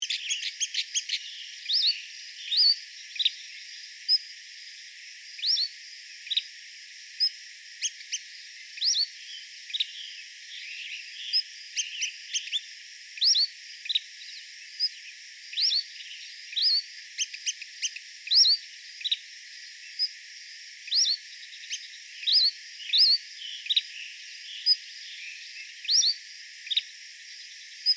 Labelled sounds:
Cordilleran Flycatcher (Empidonax occidentalis)
- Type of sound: call, song
- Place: Gregory Canyon, Boulder Co., Colorado, United States
- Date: 2008-06-11 08:40
- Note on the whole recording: both rattle call and song on this cut